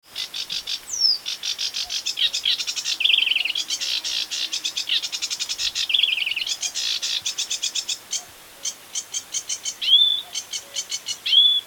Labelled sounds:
Sedge Warbler (Acrocephalus schoenobaenus)
- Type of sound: song
- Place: Clenchwarton Marsh, Terrington, Norfolk, United Kingdom
- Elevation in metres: 3
- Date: 2010-06-27 08:50